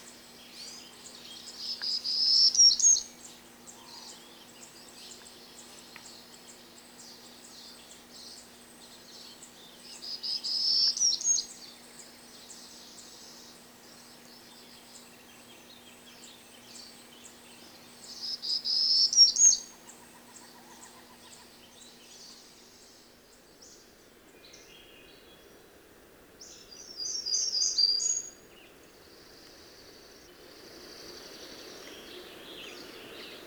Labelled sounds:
Townsend's Warbler (Setophaga townsendi)
- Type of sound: song